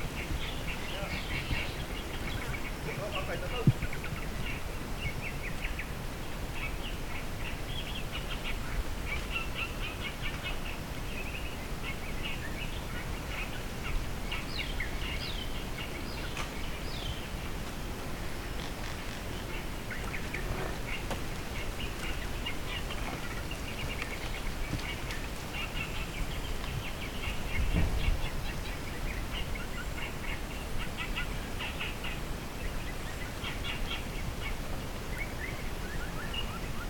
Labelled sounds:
Cook Reed Warbler (Acrocephalus kerearako)
- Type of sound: song